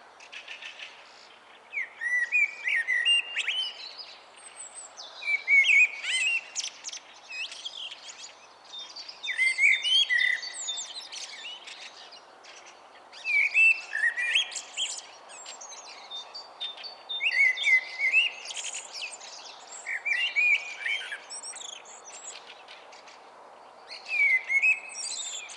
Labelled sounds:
Common Blackbird (Turdus merula)
- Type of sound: song